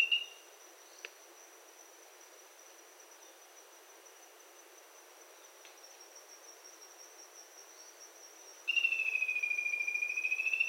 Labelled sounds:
Rufous-capped Antthrush (Formicarius colma)
- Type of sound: song